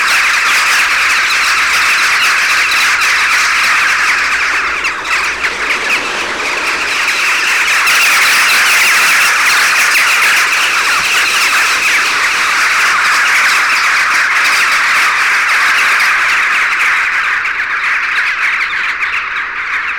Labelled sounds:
Western Jackdaw (Coloeus monedula)